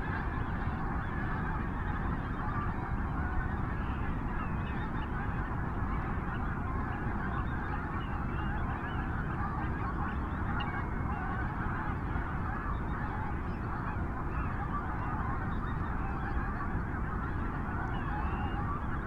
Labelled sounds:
Pink-footed Goose (Anser brachyrhynchus)